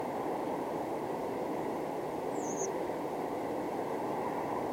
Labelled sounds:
Redwing (Turdus iliacus)
- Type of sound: aberrant, call, flight call, nocturnal flight call
- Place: Great Britain (near Meppershall), Central Bedfordshire, England, United Kingdom
- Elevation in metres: 70
- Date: 2019-11-22 20:09
- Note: Recorder runs all night. No modification to recording, but 300Hz high-pass filter set on recorder. Unusual Redwing call